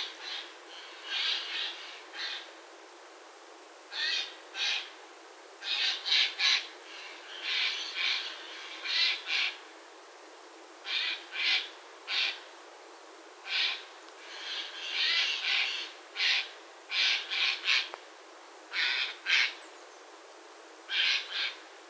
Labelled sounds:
Eurasian Jay (Garrulus glandarius)
- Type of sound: call